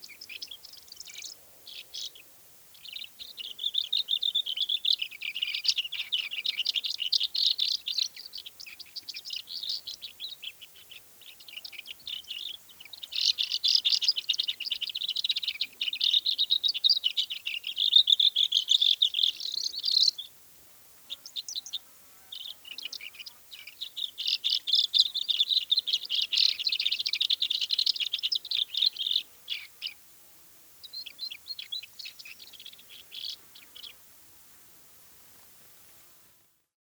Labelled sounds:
Brewer's Sparrow (Spizella breweri)
- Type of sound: song